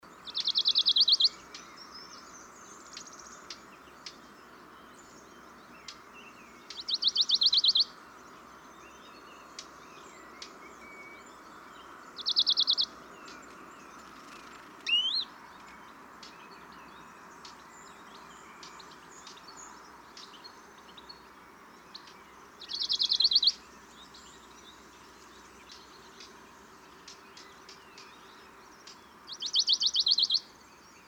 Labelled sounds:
Western Bonelli's Warbler (Phylloscopus bonelli)
- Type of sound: call, song
- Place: Coll del Bruc, Anoia, Catalunya, Spain
- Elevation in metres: 650
- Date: 2017-05-03 08:30
- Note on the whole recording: Call at 0:14